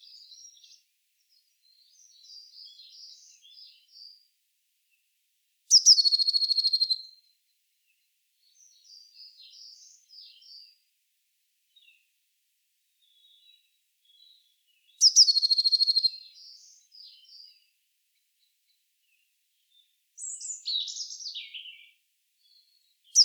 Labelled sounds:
Eurasian Blue Tit (Cyanistes caeruleus)
- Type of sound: song